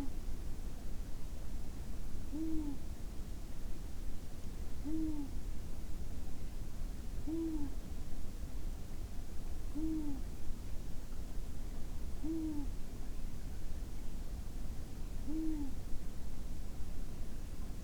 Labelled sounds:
Long-eared Owl (Asio otus)